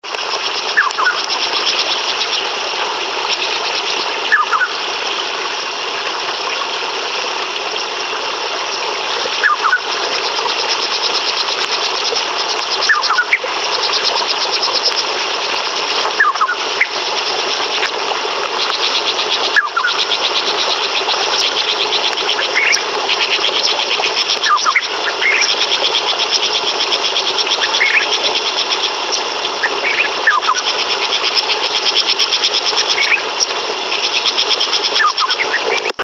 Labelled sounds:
Red-vented Bulbul (Pycnonotus cafer)
- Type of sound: song
- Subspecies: bengalensis
- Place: Meri Puensum, Punakha, Bhutan
- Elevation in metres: 1350
- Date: 2006-10-14